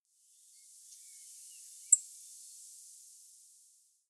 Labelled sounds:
Song Thrush (Turdus philomelos)
- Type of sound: flight call
- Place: Tychy Hetmańska (near Tychy), Tychy, śląskie, Poland
- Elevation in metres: 260
- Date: 2019-03-27 04:00
- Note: Nocturnal recording in the city. High and low pass filters, ZOOM H1